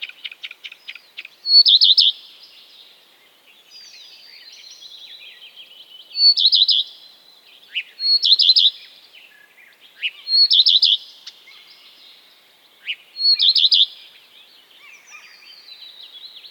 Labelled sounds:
Blyth's Reed Warbler (Acrocephalus dumetorum)
- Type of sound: song